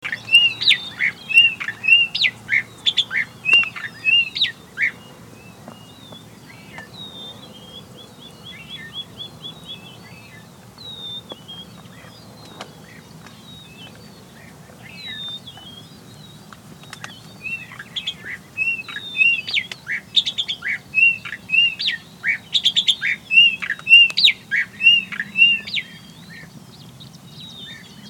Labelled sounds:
Ant-eating Chat (Myrmecocichla formicivora)
- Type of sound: song
- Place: Benfontijn Gamereserve, Lejweleputswa, Free State, South Africa
- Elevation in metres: 1200
- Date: 2013-01-17